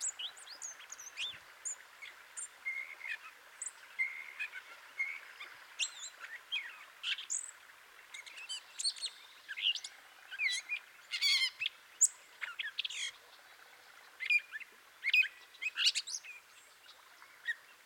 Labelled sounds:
Grey Catbird (Dumetella carolinensis)
- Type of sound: song